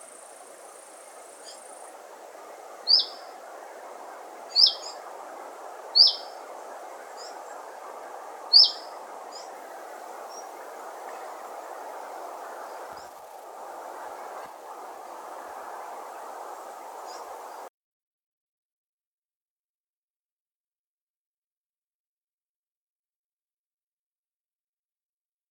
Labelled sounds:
Common Chiffchaff (Phylloscopus collybita)
- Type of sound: call